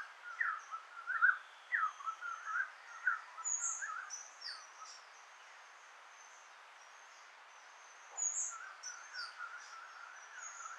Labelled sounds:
Spotted Wood Quail (Odontophorus guttatus)
- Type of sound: song
- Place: Jaramillo, Boquete District, Chiriquí Province, Panama
- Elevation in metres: 1100
- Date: 2023-12-11 06:31